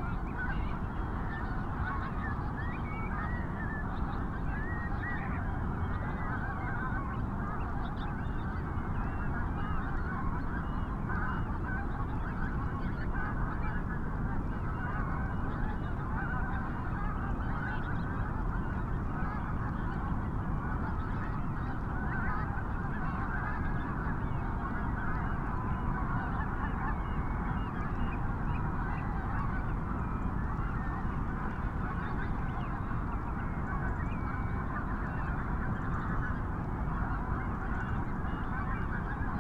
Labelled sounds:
Pink-footed Goose (Anser brachyrhynchus)